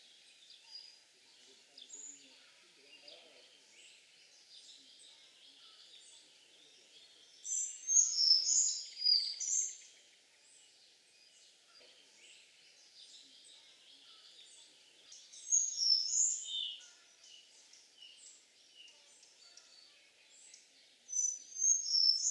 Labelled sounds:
Collared Flycatcher (Ficedula albicollis)
- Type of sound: song